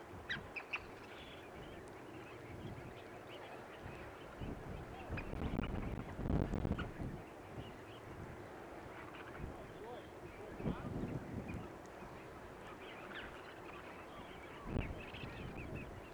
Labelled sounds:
Dunlin (Calidris alpina)